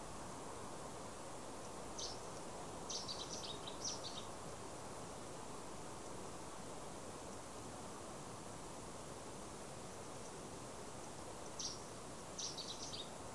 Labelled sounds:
Cetti's Warbler (Cettia cetti)
- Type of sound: song